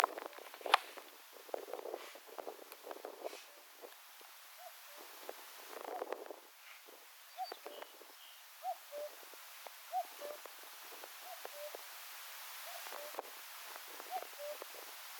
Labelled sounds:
Common Cuckoo (Cuculus canorus)
- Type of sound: call
- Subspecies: subtelephonus
- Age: adult
- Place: Aktogay, Raiymbek District, Almaty Province, Kazakhstan
- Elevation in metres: 1400
- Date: 2023-05-19 14:30
- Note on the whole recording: Natural vocalizations of repeated calls from single individual, perched at edge of canyon cliff about 100 meters away